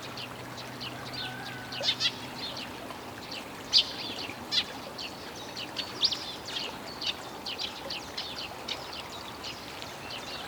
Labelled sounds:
Eurasian Tree Sparrow (Passer montanus)